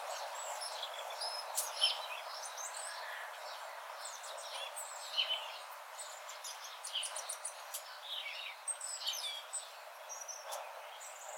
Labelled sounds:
Great Tit (Parus major)
- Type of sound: song